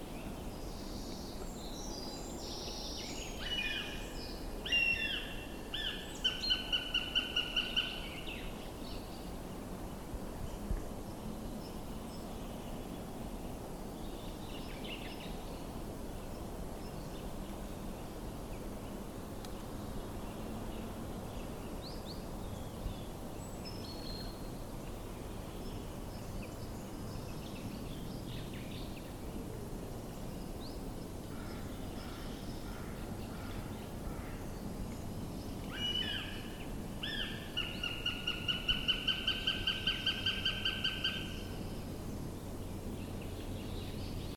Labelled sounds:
Northern Goshawk (Accipiter gentilis)
- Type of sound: call